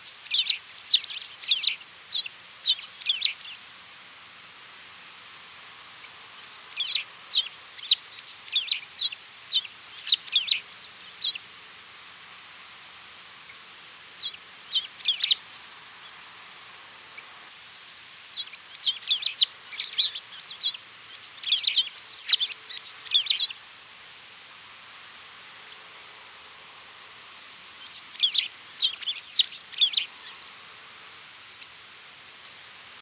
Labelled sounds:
Pampa Finch (Embernagra platensis)